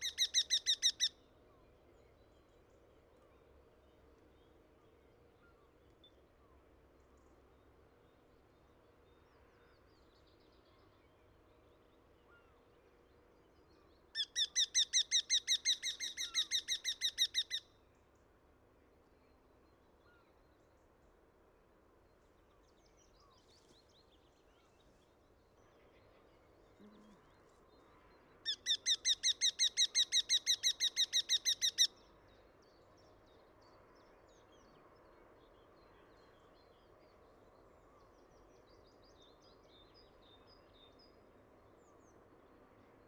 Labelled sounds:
Eurasian Wryneck (Jynx torquilla)
- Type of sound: song